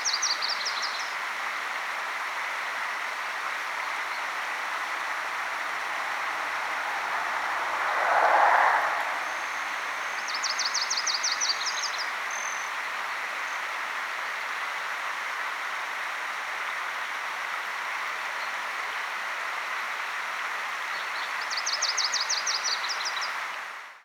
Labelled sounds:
Virginia's Warbler (Leiothlypis virginiae)
- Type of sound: song